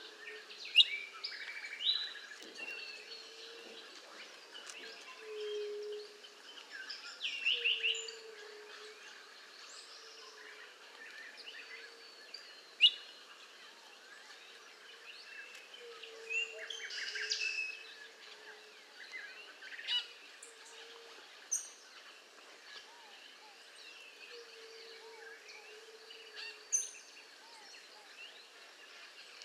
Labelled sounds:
Streak-backed Oriole (Icterus pustulatus)